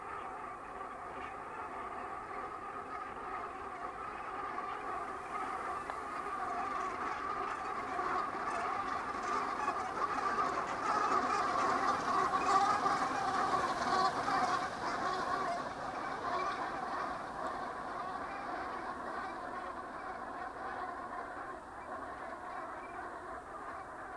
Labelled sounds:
Brant Goose (Branta bernicla)
- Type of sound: flight call
- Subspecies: bernicla
- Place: Vains, Manche, Normandie, France
- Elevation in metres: 10
- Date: 2021-01-15 18:30
- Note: Passage progressif d'environ 2000 oiseaux, au-dessus de moi, en direction de leur dortoir estuairien